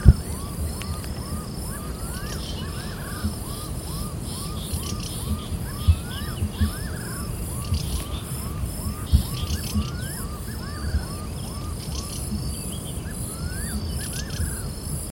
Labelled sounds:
Fiery-necked Nightjar (Caprimulgus pectoralis)
- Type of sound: call, song
- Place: Port Elizabeth (near Despatch), Port Elizabeth, Eastern Cape, South Africa
- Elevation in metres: 60
- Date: 2015-03-18 06:30
- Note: Bird heard calling in thick bush near a river just after sunset